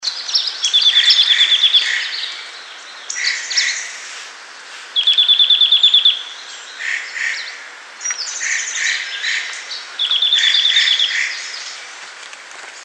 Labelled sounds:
Chestnut-vented Nuthatch (Sitta nagaensis)
- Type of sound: song
- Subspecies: montium
- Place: Wu Yi-Peng, Sichuan, China
- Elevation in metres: 2550
- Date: 2006-04-25 08:30